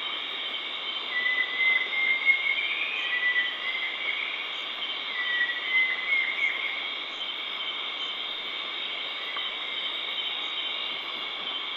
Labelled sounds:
Hook-billed Kingfisher (Melidora macrorrhina)
- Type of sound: song